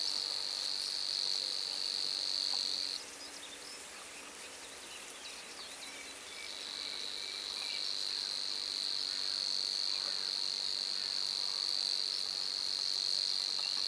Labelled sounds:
Savi's Warbler (Locustella luscinioides)